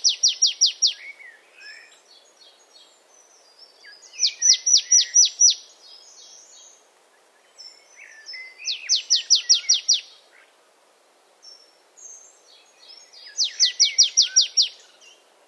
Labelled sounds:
Marsh Tit (Poecile palustris)
- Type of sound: song